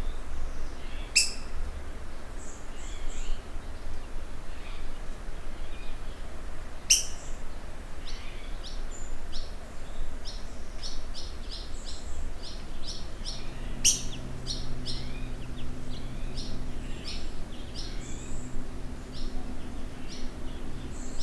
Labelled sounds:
Black-headed Grosbeak (Pheucticus melanocephalus)
- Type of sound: call